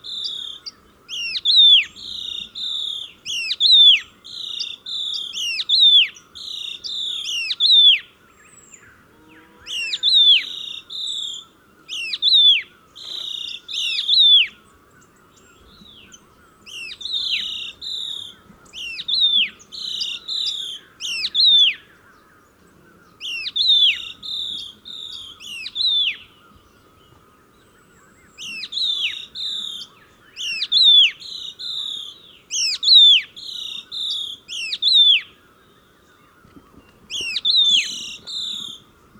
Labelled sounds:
Bhutan Laughingthrush (Trochalopteron imbricatum)